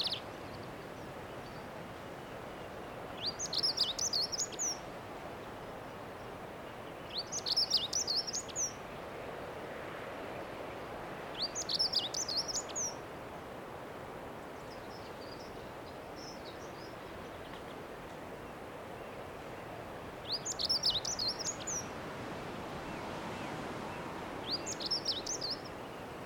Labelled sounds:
Dunnock (Prunella modularis)
- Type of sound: song